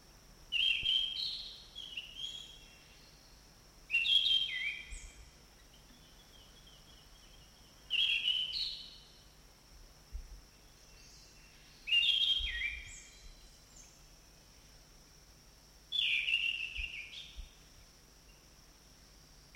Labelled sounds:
Orange-sided Thrush (Geokichla peronii)
- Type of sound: song